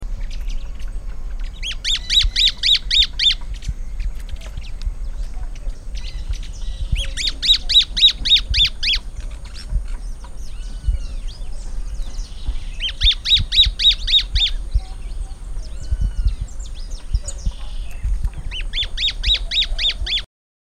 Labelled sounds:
Orange-eyed Thornbird (Phacellodomus erythrophthalmus)
- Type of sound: song
- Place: Belo Oriente, Belo Oriente, Minas Gerais, Brazil
- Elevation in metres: 260
- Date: 2015-06-27 11:00